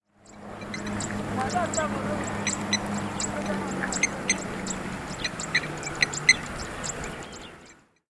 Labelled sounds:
Blacksmith Lapwing (Vanellus armatus)
- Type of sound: call
- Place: Ngamiland South District, North West, Botswana
- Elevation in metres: 950
- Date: 2014-02-11 14:30